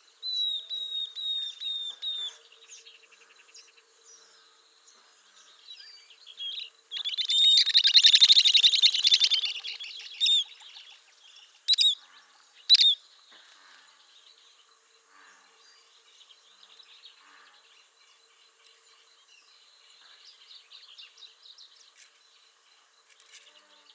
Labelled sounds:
Northern Beardless Tyrannulet (Camptostoma imberbe)